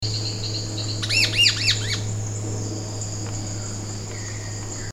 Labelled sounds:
White-collared Foliage-gleaner (Anabazenops fuscus)
- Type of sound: call
- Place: Paraibuna, São Paulo, Brazil
- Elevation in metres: 800
- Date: 2014-12-30 08:00